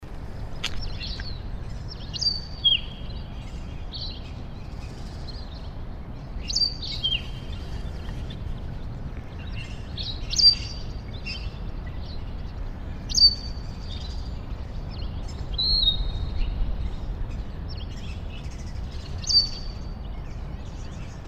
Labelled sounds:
Cape Wagtail (Motacilla capensis)
- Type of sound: call
- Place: Paternoster, South Africa
- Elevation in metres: 100
- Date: 2011-04-29